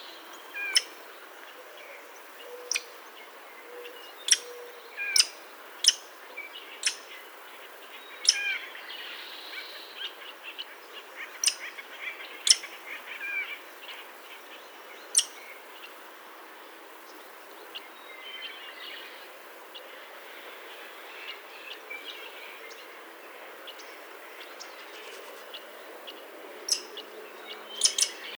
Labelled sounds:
Lewis's Woodpecker (Melanerpes lewis)
- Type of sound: call